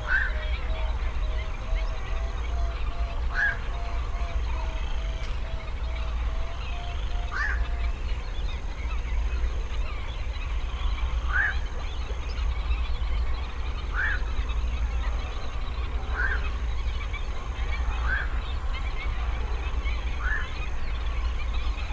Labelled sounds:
Black-crowned Night Heron (Nycticorax nycticorax)
- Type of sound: flight call